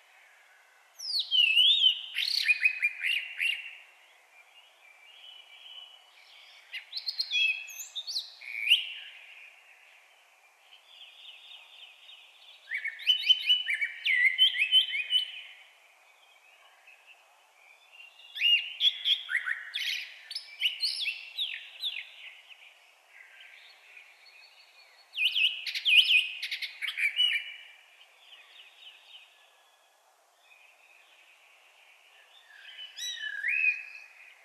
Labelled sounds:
Chinese Blackbird (Turdus mandarinus)